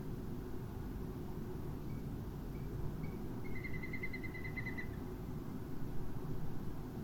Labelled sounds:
Little Grebe (Tachybaptus ruficollis)
- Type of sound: nocturnal flight call
- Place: Region Hannover (near Uetze), Niedersachsen, Germany
- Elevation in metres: 60
- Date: 2021-03-27 04:20